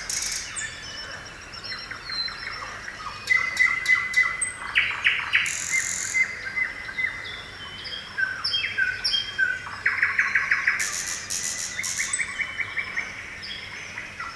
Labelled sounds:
Thrush Nightingale (Luscinia luscinia)
- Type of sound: song